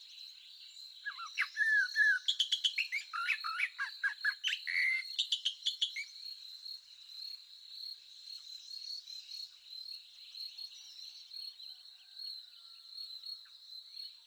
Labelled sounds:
Blue Mockingbird (Melanotis caerulescens)